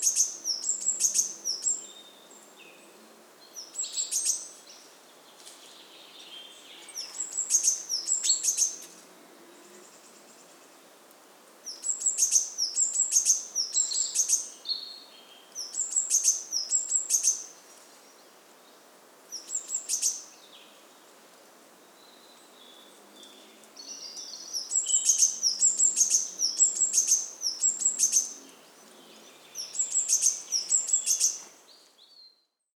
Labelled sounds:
Eurasian Blue Tit (Cyanistes caeruleus)
- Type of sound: call